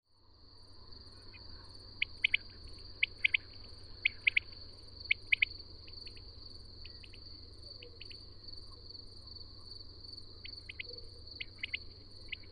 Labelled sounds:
Common Quail (Coturnix coturnix)
- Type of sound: song
- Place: Rabo de Peixe, Ribeira Grande, Azores, Portugal
- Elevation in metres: 130
- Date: 2023-09-11 06:00
- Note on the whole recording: Several birds calling